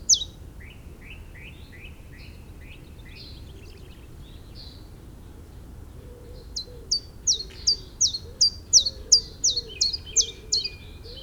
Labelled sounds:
Common Chiffchaff (Phylloscopus collybita)
- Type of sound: song